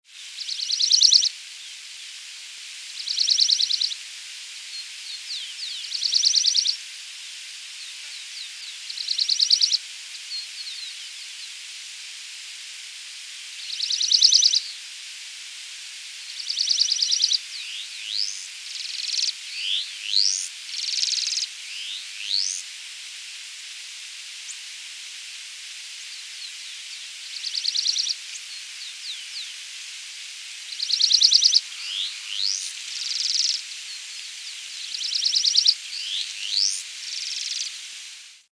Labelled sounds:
Band-tailed Seedeater (Catamenia analis)
- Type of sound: song
- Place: Cuesta de Los Terneros, San Rafael, Mendoza, Argentina